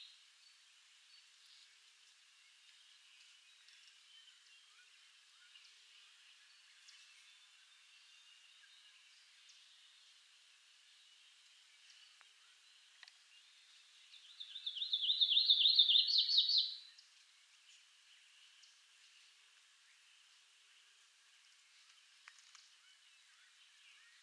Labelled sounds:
Painted Whitestart (Myioborus pictus)
- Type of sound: song